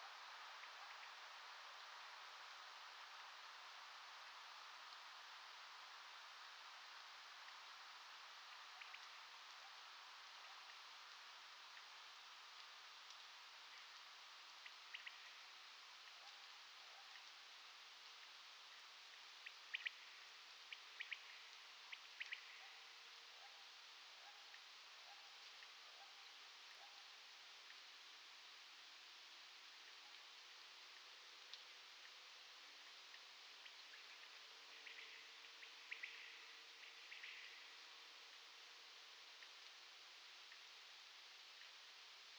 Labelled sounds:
Common Quail (Coturnix coturnix)
- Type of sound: nocturnal flight call
- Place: Hov, Uppsala, Uppsala län, Sweden
- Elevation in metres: 30
- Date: 2021-05-22 01:37